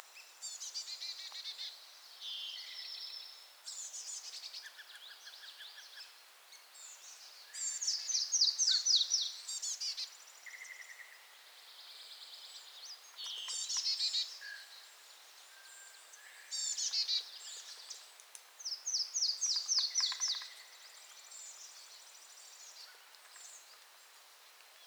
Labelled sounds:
Yellow-throated Warbler (Setophaga dominica)
- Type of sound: song
- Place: Piney Grove Preserve, Sussex County, Virginia, United States
- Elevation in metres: 30
- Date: 2023-06-18 10:59